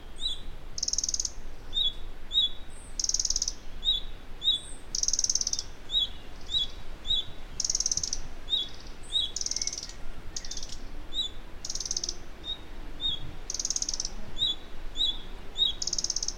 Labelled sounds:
Red-breasted Flycatcher (Ficedula parva)
- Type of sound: alarm call
- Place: Gmina Komańcza, sanocki, Województwo podkarpackie, Poland
- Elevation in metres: 550
- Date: 2018-06-27 14:45